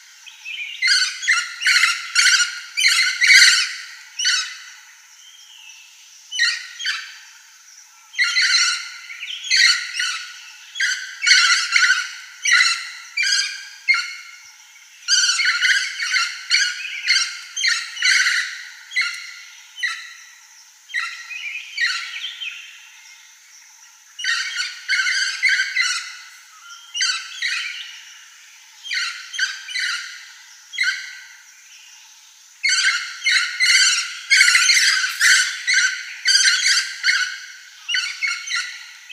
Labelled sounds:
Great Slaty Woodpecker (Mulleripicus pulverulentus)
- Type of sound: call?